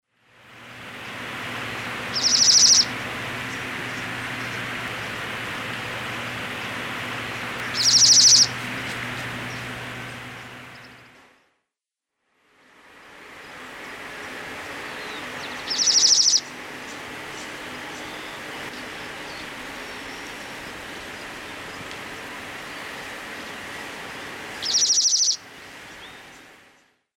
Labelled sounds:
Band-tailed Seedeater (Catamenia analis)
- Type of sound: song
- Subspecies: soederstromi
- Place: Pichincha: W of Papallacta Pass, Ecuador
- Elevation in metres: 3000